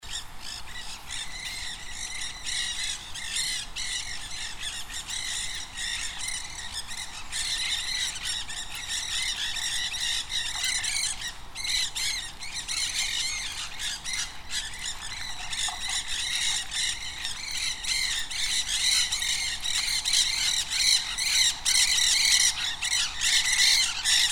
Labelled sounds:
Nanday Parakeet (Aratinga nenday)
- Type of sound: call
- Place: Alrededores al monumento a San Martin (Palermo)_Ciudad de Buenos Aires, Argentina
- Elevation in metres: 10
- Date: 2010-06-27 09:00
- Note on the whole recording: Feral species at this latitude